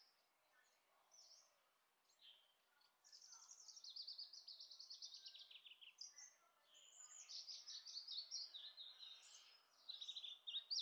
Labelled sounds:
Yellow-browed Warbler (Phylloscopus inornatus)
- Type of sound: song